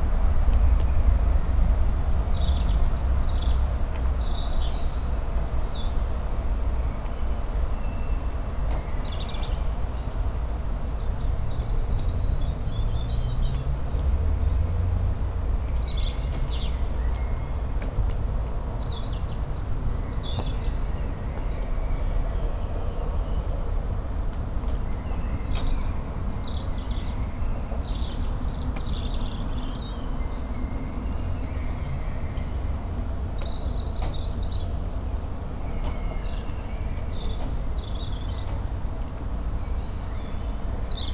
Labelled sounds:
European Robin (Erithacus rubecula)
- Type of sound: song